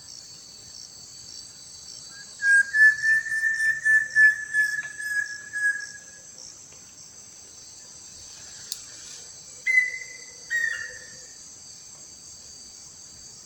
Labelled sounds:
Streak-chested Antpitta (Hylopezus perspicillatus)
- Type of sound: song